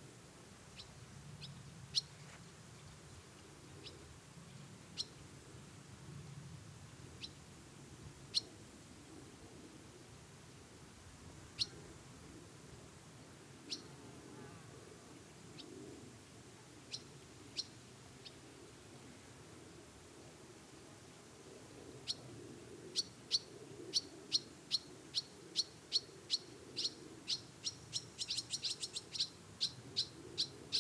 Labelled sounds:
Barn Swallow (Hirundo rustica)